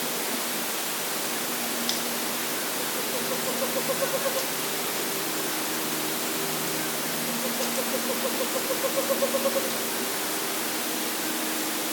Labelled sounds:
Western Screech Owl (Megascops kennicottii)
- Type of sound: call